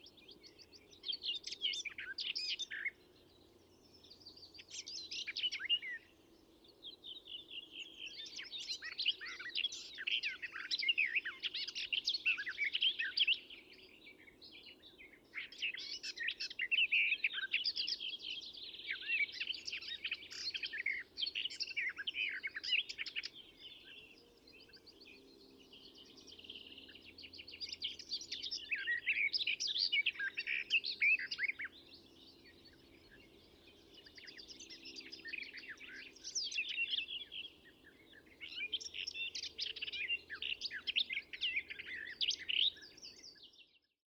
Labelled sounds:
Garden Warbler (Sylvia borin)
- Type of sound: song